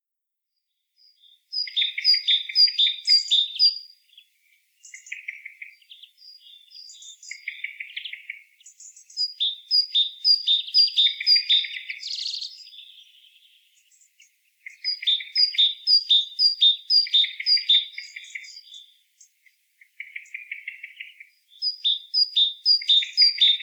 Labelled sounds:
Great Tit (Parus major)
- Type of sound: song
- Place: Essen-Werden, Ruhrgebiet, Nordrhein-Westfalen, Germany
- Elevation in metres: 90
- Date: 2016-03-03 13:28